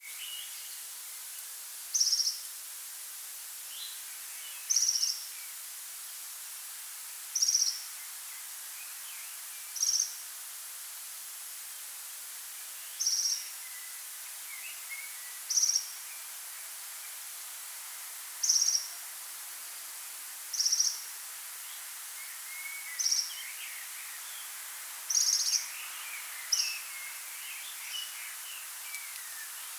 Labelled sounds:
European Serin (Serinus serinus)
- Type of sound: call
- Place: Langgewann, Heidelberg, Baden-Württemberg, DE, Germany
- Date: 2022-05-26 08:00